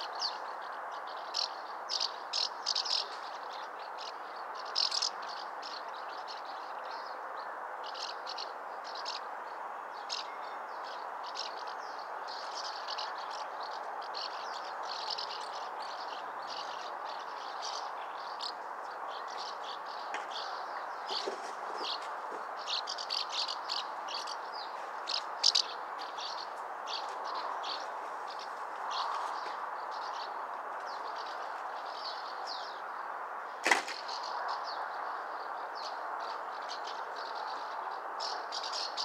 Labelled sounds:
Common House Martin (Delichon urbicum)
- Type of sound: flight call